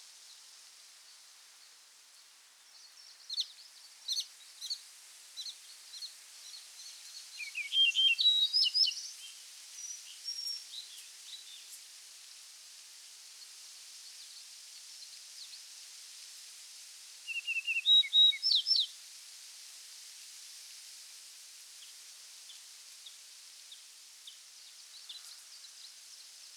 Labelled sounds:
Bluethroat (Luscinia svecica)
- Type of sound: song